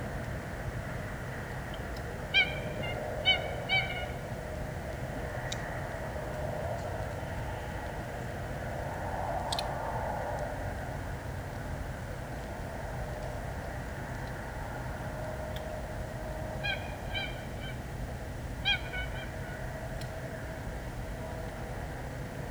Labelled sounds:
Eurasian Coot (Fulica atra)
- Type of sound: call, flight call, nocturnal flight call
- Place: Gengenbach, Ortenaukreis, Baden-Württemberg, Germany
- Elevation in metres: 180
- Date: 2018-04-12 02:33